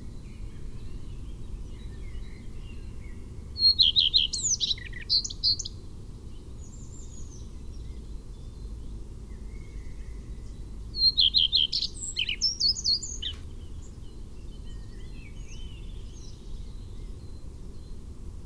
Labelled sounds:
Common Redstart (Phoenicurus phoenicurus)